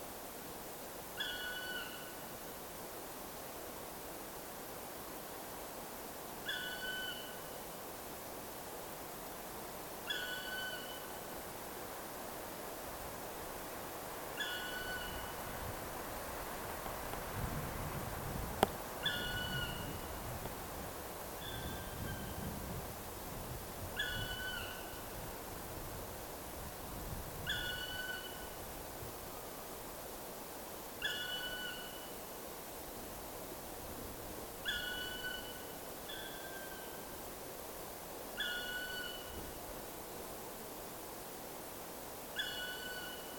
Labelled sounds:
Black Woodpecker (Dryocopus martius)